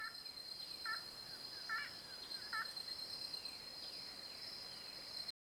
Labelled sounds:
Rio de Janeiro Antbird (Cercomacra brasiliana)
- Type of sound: song
- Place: Fazenda Estiva - Dom Joaquim, Minas Gerais, Brazil
- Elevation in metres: 650
- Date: 2013-11-20 09:00
- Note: Two individuals viewed on a Atlantic Forest edge